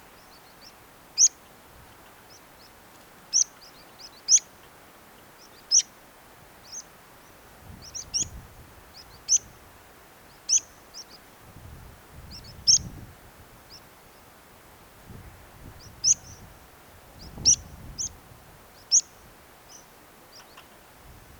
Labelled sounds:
Water Pipit (Anthus spinoletta)
- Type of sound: call
- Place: Schlappinerjoch, Gargellen, Bez. Bludenz, Vorarlberg, Austria
- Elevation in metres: 2200
- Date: 2021-09-26 07:00
- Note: mountain pass, 2200m